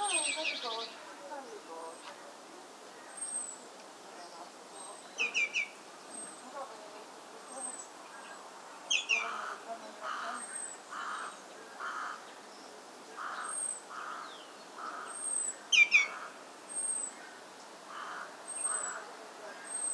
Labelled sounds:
Common Greenshank (Tringa nebularia)
- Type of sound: call, flight call
- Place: Knott End-on-Sea, Fylde, Lancashire, England, United Kingdom
- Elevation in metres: 0
- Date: 2019-09-30 09:33